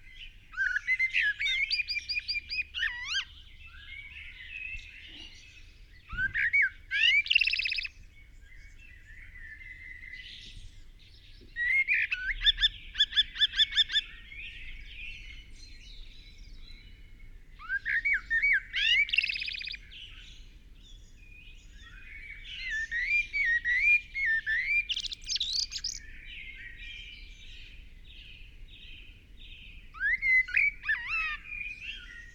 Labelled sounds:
Common Blackbird (Turdus merula)
- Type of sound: song